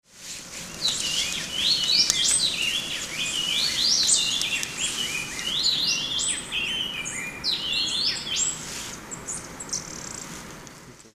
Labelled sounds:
Inca Wren (Pheugopedius eisenmanni)
- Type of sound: call
- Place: Machu Picchu, Cuzco, Peru
- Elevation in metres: 2000
- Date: 2011-11-06 6:00
- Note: At the end of the recording there is a trill. The main part is Pheugopedius eisenmanii